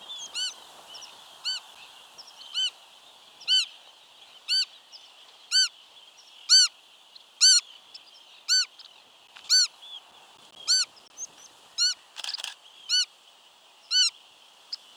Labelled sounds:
Black-tailed Godwit (Limosa limosa)
- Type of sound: alarm call
- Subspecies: islandica
- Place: Rif, Iceland
- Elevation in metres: 10
- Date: 2018-07-17 18:00